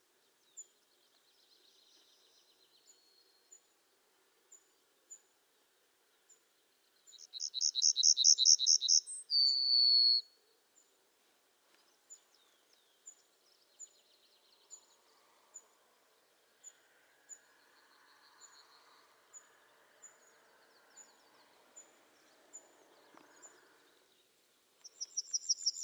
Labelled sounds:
Pine Bunting (Emberiza leucocephalos)
- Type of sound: song